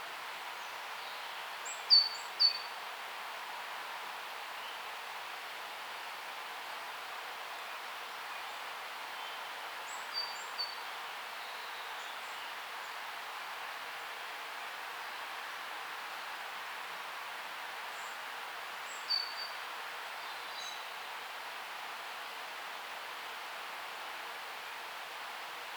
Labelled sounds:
Great Tit (Parus major)
- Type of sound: call